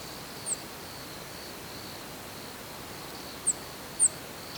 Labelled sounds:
Rock Bunting (Emberiza cia)